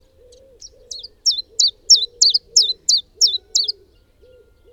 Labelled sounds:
Common Chiffchaff (Phylloscopus collybita)
- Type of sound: song
- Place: Ryedale District (near Helperthorpe), North Yorkshire, England, United Kingdom
- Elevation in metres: 80
- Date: 2016-06-06 06:11